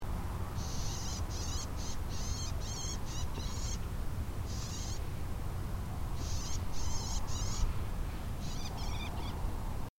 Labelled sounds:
Red-backed Shrike (Lanius collurio)
- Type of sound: begging call
- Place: Dessenheim, Haut-Rhin, France
- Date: 2011-08-13 8:30
- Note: juvenile begging at adult male